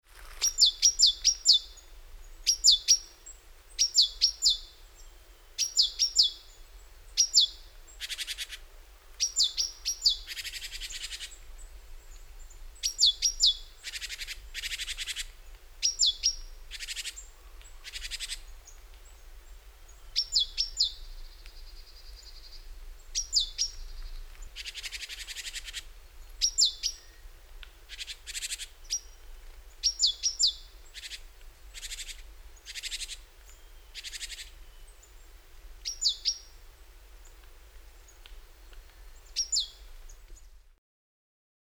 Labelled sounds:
Great Tit (Parus major)
- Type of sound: alarm call
- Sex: male
- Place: Gmina Lipowiec Kościelny, mławski, mazowieckie, Poland
- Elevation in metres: 170
- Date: 2017-03-06 10:00